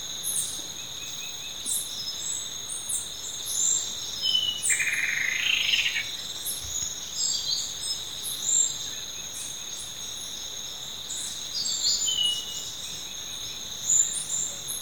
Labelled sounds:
Rusty-winged Antwren (Herpsilochmus frater)
- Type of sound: song
- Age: adult
- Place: Filo Cerro Murrucucú, Vda La Oscurana. Tierralta, Cordoba., Colombia
- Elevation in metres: 650
- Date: 2021-02-23 10:47
- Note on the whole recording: A bird calling high on the canopy while following a mix flock